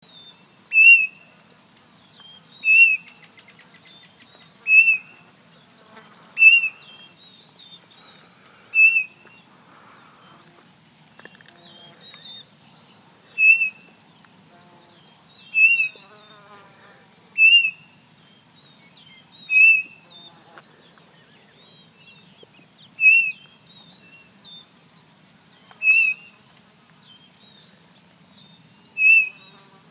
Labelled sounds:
Ant-eating Chat (Myrmecocichla formicivora)
- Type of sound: call
- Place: Benfontijn Gamereserve, Lejweleputswa, Free State, South Africa
- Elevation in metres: 1200
- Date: 2013-01-18